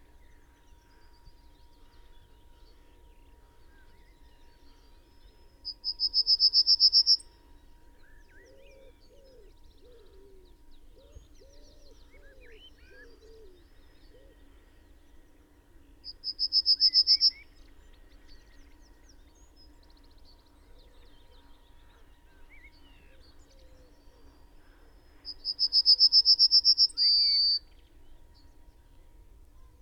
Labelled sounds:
Yellowhammer (Emberiza citrinella)
- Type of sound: song